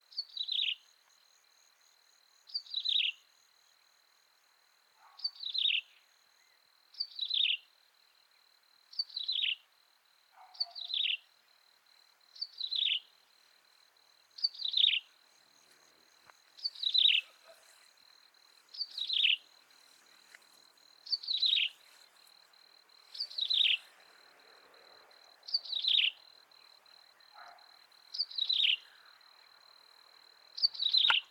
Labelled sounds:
Yellow-bellied Prinia (Prinia flaviventris)
- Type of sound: song
- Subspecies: latrunculus
- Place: Gunung Alab Resort, Crocker Range NP, Sabah, Borneo, Malaysia
- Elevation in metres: 1800
- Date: 2009-07-09 09:00